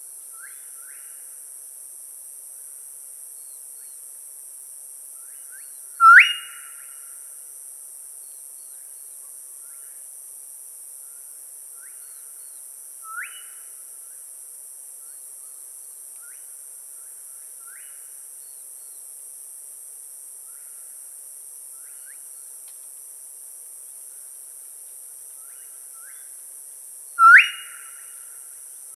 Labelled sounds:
Pale-browed Tinamou (Crypturellus transfasciatus)
- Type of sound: song